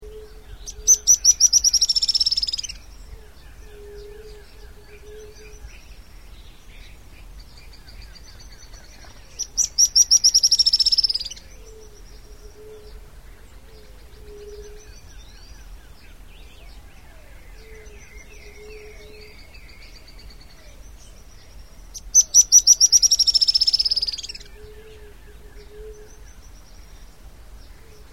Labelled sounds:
Stripe-crowned Spinetail (Cranioleuca pyrrhophia)
- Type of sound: song
- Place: Pampa Grande, Tariquia, Tarija, Bolivia
- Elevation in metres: 1050
- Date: 1992-10-07 5:50